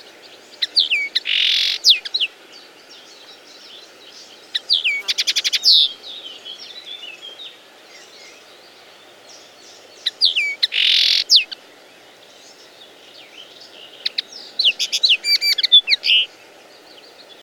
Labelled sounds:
Common Linnet (Linaria cannabina)
- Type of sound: song